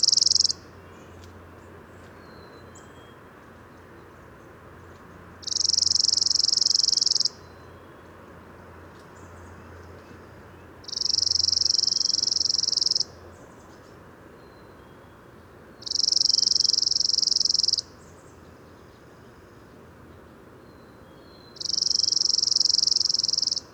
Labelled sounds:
Chipping Sparrow (Spizella passerina)
- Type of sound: song